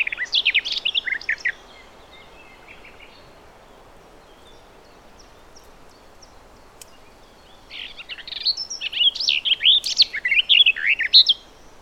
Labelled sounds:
Garden Warbler (Sylvia borin)
- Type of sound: song